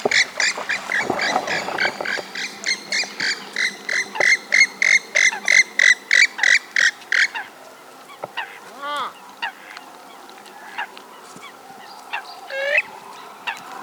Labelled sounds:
Western Swamphen (Porphyrio porphyrio)
- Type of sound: alarm call, call
- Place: Vauvert, Gard, Occitanie, France
- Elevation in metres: 0
- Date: 2017-03-05 07:00